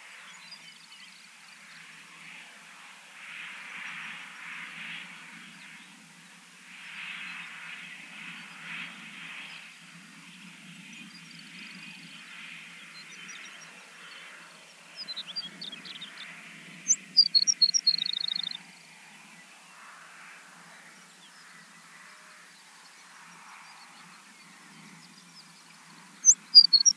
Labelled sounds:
Baird's Sparrow (Centronyx bairdii)
- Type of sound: song